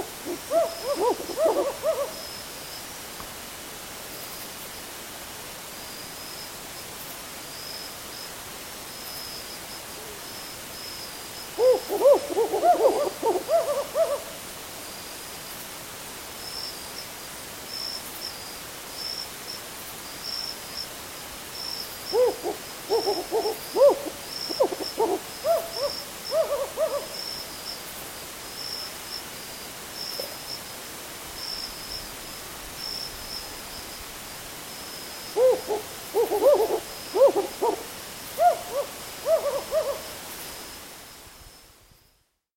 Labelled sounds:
African Wood Owl (Strix woodfordii)